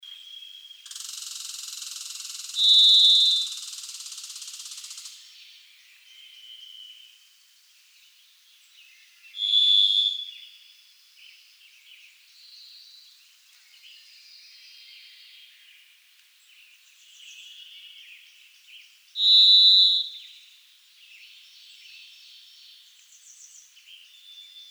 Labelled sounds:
Varied Thrush (Ixoreus naevius)
- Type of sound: song
- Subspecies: meruloides
- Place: Beaver Lake Recreation Site, Liard Highway Km 10, British Columbia, Canada
- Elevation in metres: 550
- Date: 2014-06-16 04:24
- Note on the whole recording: could easily be the bird recorded the day before, or certainly one of its neighbors; singing from crowns of boreal forest trees